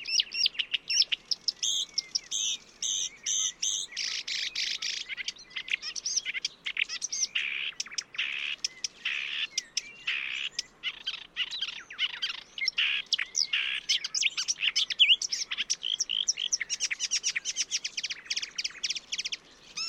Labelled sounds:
Marsh Warbler (Acrocephalus palustris)
- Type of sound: song